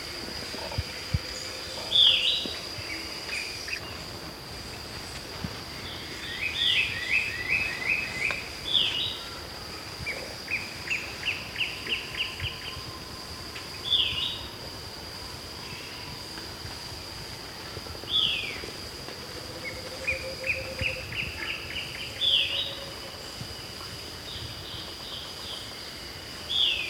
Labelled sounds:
Brown-billed Scythebill (Campylorhamphus pusillus)
- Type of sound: song